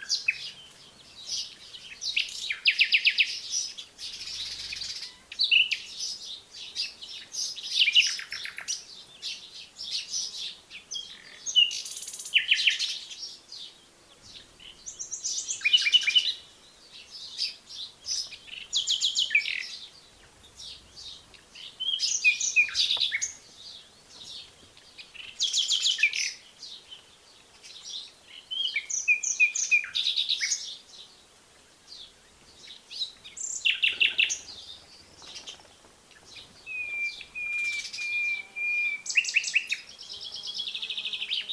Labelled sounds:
House Sparrow (Passer domesticus)